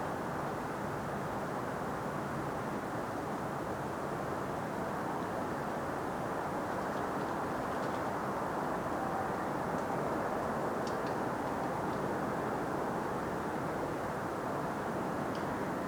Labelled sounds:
Water Rail (Rallus aquaticus)